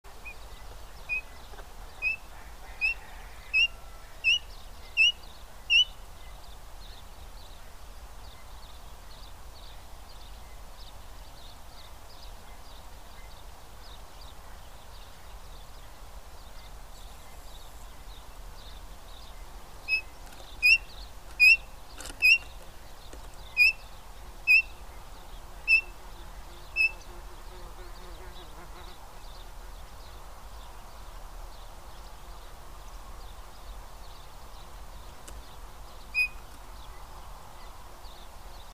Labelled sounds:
Black-winged Kite (Elanus caeruleus)
- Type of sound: call, flight call
- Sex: female, male
- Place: espartinas, sevilla, andalucía, Spain
- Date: 2017-01-13
- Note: Grabación realizada en una finca de olivar avandonada con una gran población de roedores. Esta zona se encuentra muy cerca del pueblo y la gente va allí a pasear y sacar sus mascotas. los audios se han extraído colocando grabadoras en sus atalayas de cortejo donde la pareja copula y el macho ofrece presas a la hembra